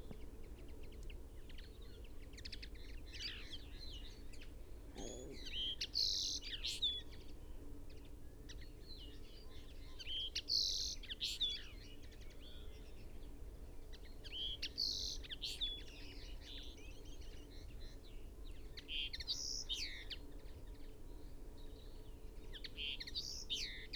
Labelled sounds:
Common Linnet (Linaria cannabina)